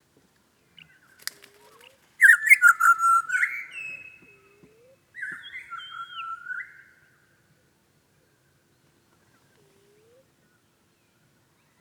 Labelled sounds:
Pied Butcherbird (Cracticus nigrogularis)
- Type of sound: song
- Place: Mareeba Wetland Reserve, Queensland, Australia
- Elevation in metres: 400
- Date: 2009-09-08 07:00